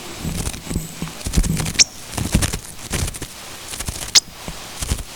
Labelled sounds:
Northern Waterthrush (Parkesia noveboracensis)
- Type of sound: call
- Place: Michigan, Metro Beach Metropark, United States
- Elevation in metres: 175
- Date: 1992-10-03
- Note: Given by bird in-hand